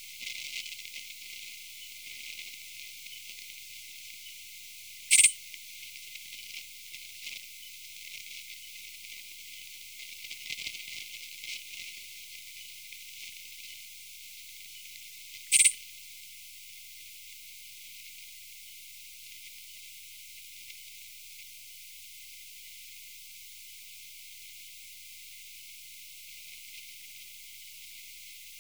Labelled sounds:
Promeca sumatrana
- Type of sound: calling song